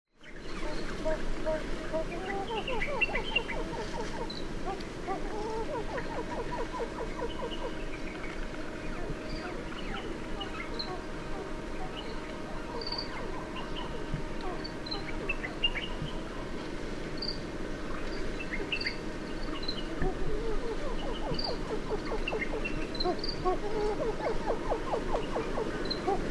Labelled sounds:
Arabian Partridge (Alectoris melanocephala)
- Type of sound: call
- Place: Ayn Hamran, Dhofar Governorate, Oman
- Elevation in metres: 110
- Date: 2023-01-27 09:00